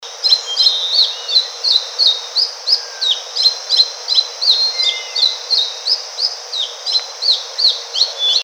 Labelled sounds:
Mountain Thrush (Turdus plebejus)
- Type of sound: song
- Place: Monteverde, Provincia de Guanacaste, Costa Rica
- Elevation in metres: 1600
- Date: 2002-04-27 00:00